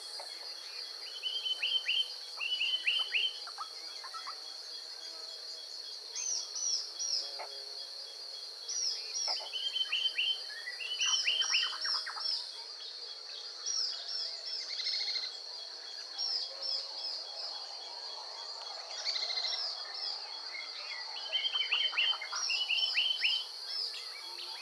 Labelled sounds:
Red-bellied Paradise Flycatcher (Terpsiphone rufiventer)
- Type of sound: song
- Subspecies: somereni
- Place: Ngogo Research Camp, Kibale National Park, Kabarole, Western Region, Uganda
- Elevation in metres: 1400
- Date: 2013-03-06 06:30